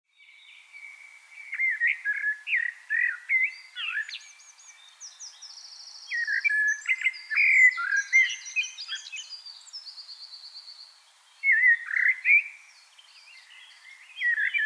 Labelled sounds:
Common Blackbird (Turdus merula)
- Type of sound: song
- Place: Madonas novads, Vidzeme, Latvia
- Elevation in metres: 100
- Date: 2017-05-05 11:21